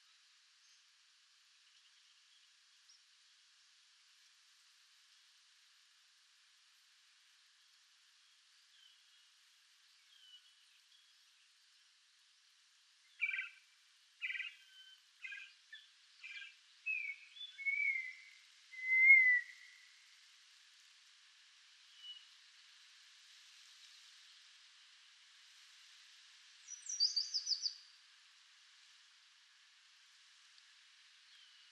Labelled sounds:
Grey Hawk (Buteo plagiatus)
- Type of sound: song